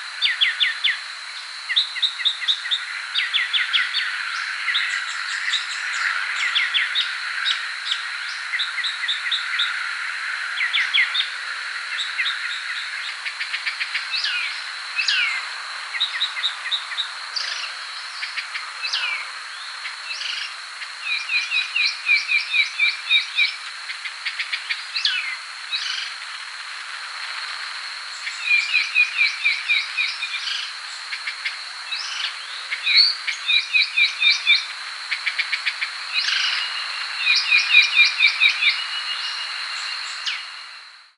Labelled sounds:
Red-crowned Ant Tanager (Habia rubica)
- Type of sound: song
- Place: PN Iguazu-Timbo, Misiones, Argentina
- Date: 1995-04-15